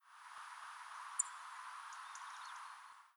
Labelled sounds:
Song Thrush (Turdus philomelos)
- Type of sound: flight call
- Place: Vijfhoek Diemen, Netherlands
- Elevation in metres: 0
- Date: 2019-11-30 10:38